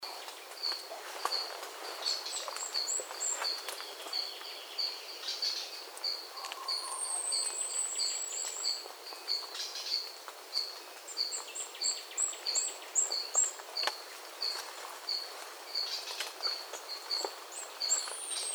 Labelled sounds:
Grey-crowned Tetraka (Xanthomixis cinereiceps)
- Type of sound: song
- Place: Vohiparara trail, Ranomafana NP, Fianarantsoa Prov., Madagascar
- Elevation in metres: 1200
- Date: 2008-11-20 06:30
- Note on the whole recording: Response to playback, part of understory flock